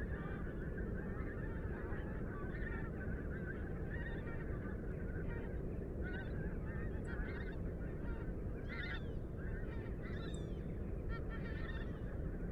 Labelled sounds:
Pink-footed Goose (Anser brachyrhynchus)